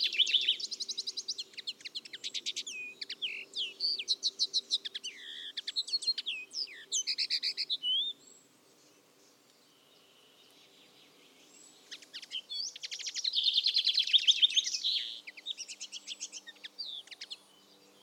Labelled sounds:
Common Linnet (Linaria cannabina)
- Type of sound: song